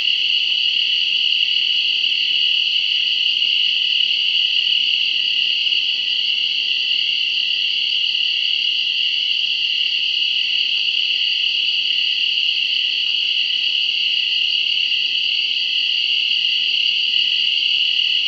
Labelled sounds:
Great Horned Owl (Bubo virginianus)
- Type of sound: call